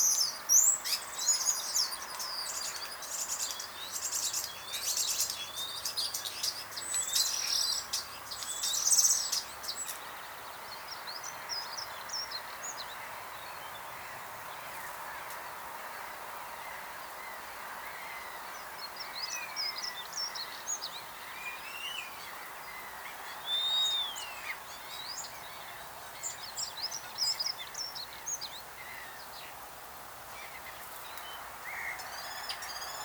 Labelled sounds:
Common Starling (Sturnus vulgaris)